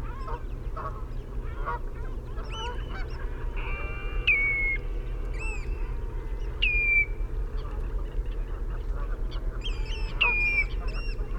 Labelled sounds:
Canada Goose (Branta canadensis)
- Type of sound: call